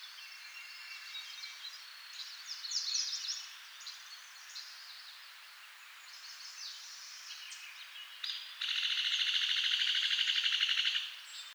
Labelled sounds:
Hairy Woodpecker (Leuconotopicus villosus)
- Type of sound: call